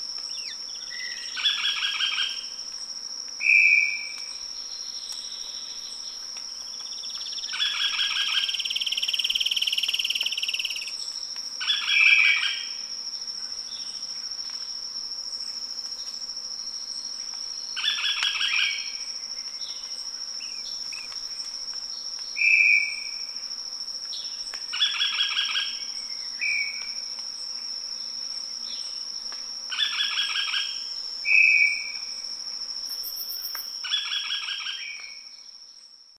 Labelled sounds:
Brown Tinamou (Crypturellus obsoletus)